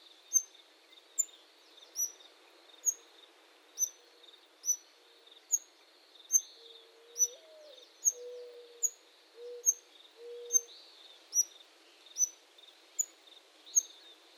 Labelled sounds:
Blue-throated Mountaingem (Lampornis clemenciae)
- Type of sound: song